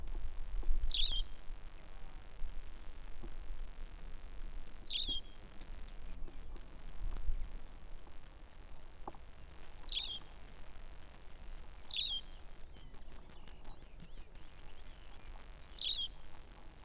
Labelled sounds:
Tawny Pipit (Anthus campestris)
- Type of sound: call
- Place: Lago di Filetto, Italy
- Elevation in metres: 1400
- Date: 2024-05-05 11:00